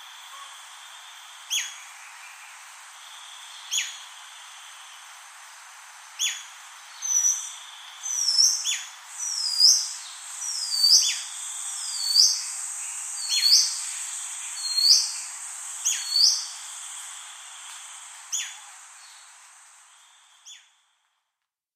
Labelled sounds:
Brazilian Laniisoma (Laniisoma elegans)
- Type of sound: song